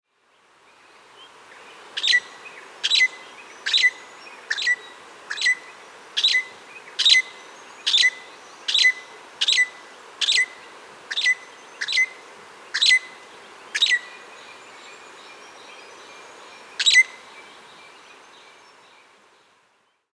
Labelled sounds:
Green Rosella (Platycercus caledonicus)
- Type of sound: flight call
- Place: Forth, Devonport City Council, Tasmania, Australia
- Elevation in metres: 50
- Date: 2019-09-26 08:30